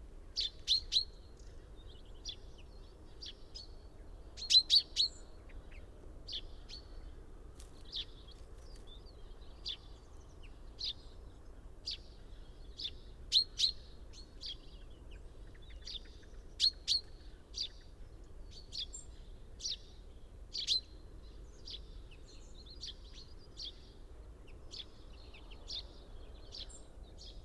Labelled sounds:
Common Chaffinch (Fringilla coelebs)
- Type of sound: call